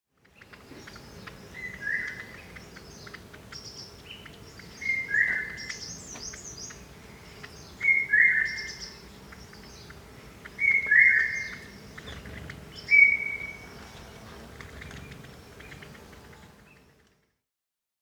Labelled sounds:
Large Hawk-Cuckoo (Hierococcyx sparverioides)
- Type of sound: song
- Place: Shivapuri National Park, Kathmandu, Bagmati Province, Nepal
- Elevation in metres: 2400
- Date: 2023-03-14 07:30